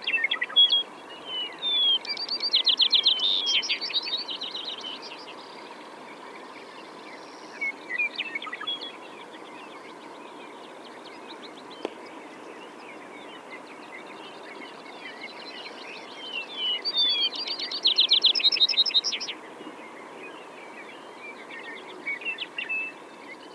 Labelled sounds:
Vesper Sparrow (Pooecetes gramineus)
- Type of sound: song